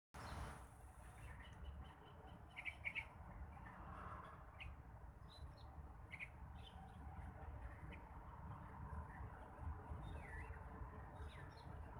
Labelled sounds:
Yellow-vented Bulbul (Pycnonotus goiavier)
- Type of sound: call
- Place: Punggol Waterway Park (near Singapore), Singapore
- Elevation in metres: 30
- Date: 2018-07-09 17:59